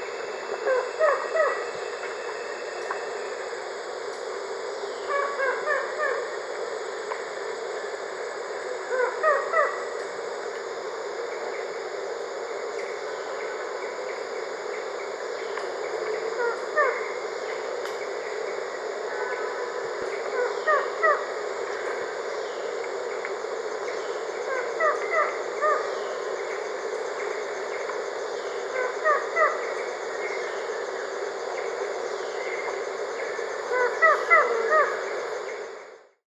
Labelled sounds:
Lined Forest Falcon (Micrastur gilvicollis)
- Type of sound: song